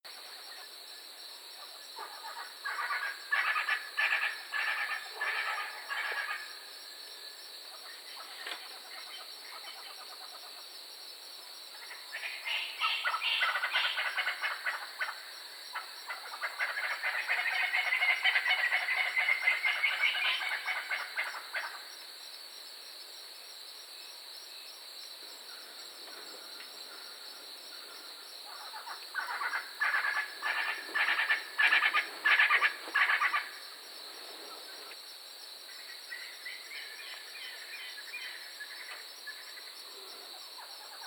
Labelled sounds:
Hildebrandt's Spurfowl (Pternistis hildebrandti)
- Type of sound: call, song
- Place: Ruaha Hilltop Lodge, Iringa Region, Tanzania
- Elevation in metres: 1000
- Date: 2019-01-01 06:00